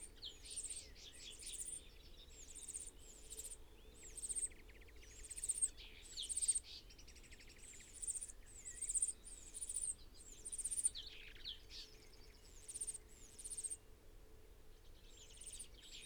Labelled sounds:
Willow Warbler (Phylloscopus trochilus)
- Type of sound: call, song
- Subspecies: trochilus
- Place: Ryedale District, (near West Lutton), North Yorkshire, England, United Kingdom
- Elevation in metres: 100
- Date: 2021-04-30 07:45